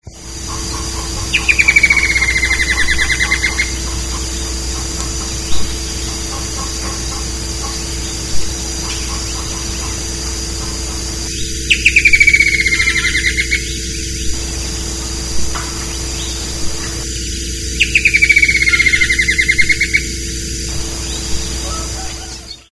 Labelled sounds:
Straight-billed Woodcreeper (Dendroplex picus)
- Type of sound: song
- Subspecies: picus
- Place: Iranduba, Amazonas, Brazil
- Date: 2007-01-30 05:40